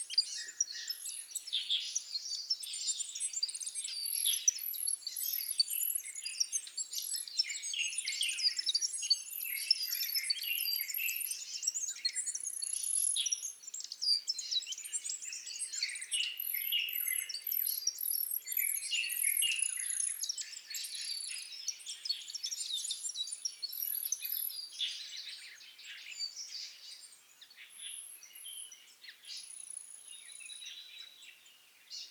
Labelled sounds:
Yellow-bellied Tit (Pardaliparus venustulus)